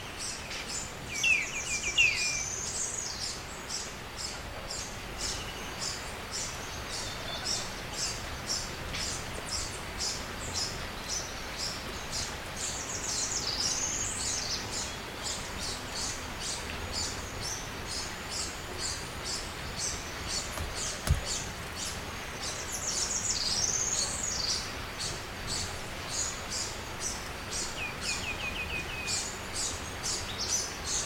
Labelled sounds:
Three-striped Warbler (Basileuterus tristriatus)